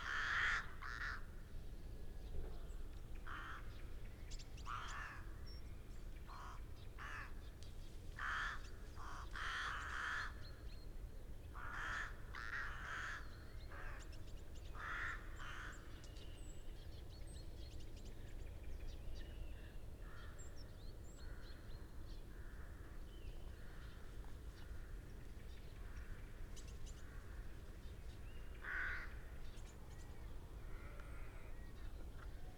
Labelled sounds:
Rook (Corvus frugilegus)